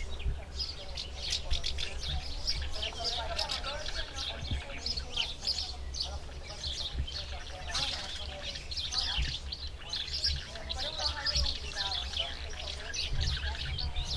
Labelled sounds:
Common House Martin (Delichon urbicum)
- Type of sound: call